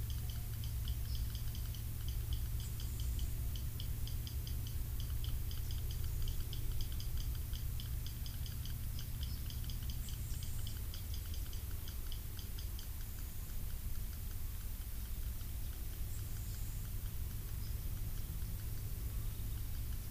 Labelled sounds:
Yellow Rail (Coturnicops noveboracensis)
- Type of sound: song